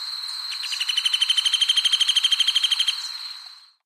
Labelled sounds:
Yellow-eared Woodpecker (Veniliornis maculifrons)
- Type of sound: call
- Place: Green Trail, Reserva Ecológica de Guapiaçu, RJ, Brazil
- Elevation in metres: 170
- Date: 2015-08-31 07:30